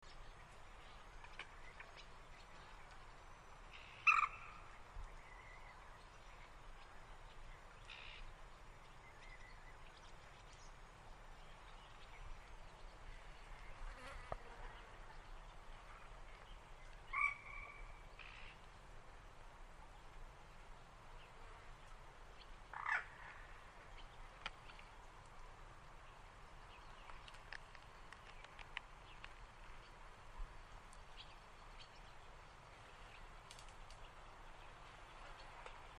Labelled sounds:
Common Moorhen (Gallinula chloropus)
- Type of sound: call
- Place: Lagoas do Tâmega, Chaves, Vila Real, Portugal
- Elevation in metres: 340
- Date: 2016-08-13 10:49